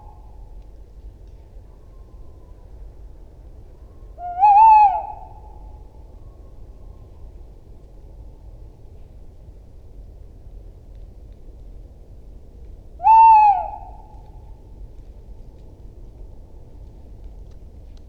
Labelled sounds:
Tawny Owl (Strix aluco)
- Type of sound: song